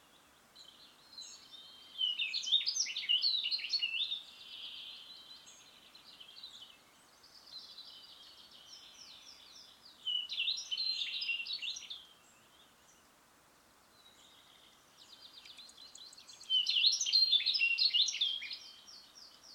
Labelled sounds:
Rustic Bunting (Emberiza rustica)